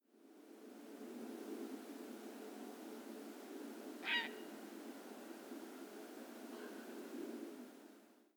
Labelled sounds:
Grey Heron (Ardea cinerea)
- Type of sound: flight call
- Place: Tychy Hetmańska (near Tychy), Tychy, śląskie, Poland
- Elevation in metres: 260
- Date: 2019-08-16 04:03
- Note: Nocturnal recording in the city, high pass filter 300 Hz 48 dB, ZOOM H1